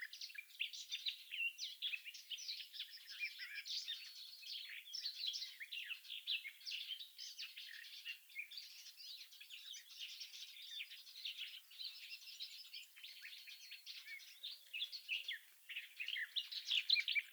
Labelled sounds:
Garden Warbler (Sylvia borin)
- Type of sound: song